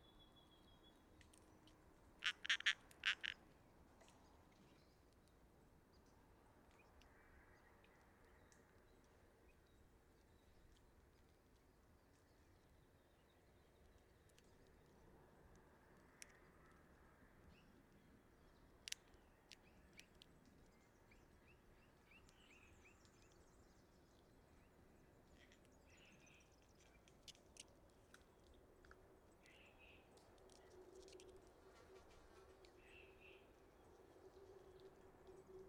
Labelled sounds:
Gang-gang Cockatoo (Callocephalon fimbriatum)
- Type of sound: call